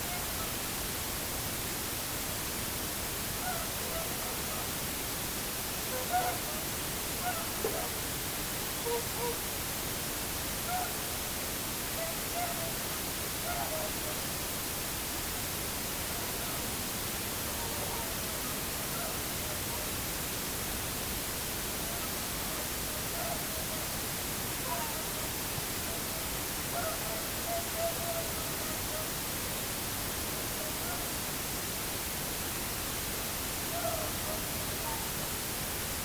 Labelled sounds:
Whooper Swan (Cygnus cygnus)
- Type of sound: nocturnal flight call